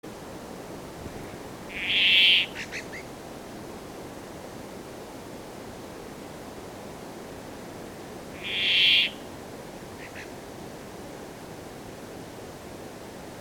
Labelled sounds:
Brambling (Fringilla montifringilla)
- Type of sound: call, song
- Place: Momskiy Natsional'nyy Ulus, Sakha Republic, Russian Federation
- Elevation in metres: 440
- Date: 2021-06-10 08:00